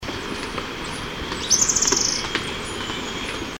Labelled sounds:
Yellow-bellied Chat-Tyrant (Silvicultrix diadema)
- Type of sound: call
- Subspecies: gratiosa
- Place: Napo: pass of Cord. de los Guacamayos, Ecuador
- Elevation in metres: 2300
- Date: 1991-09-25 06:25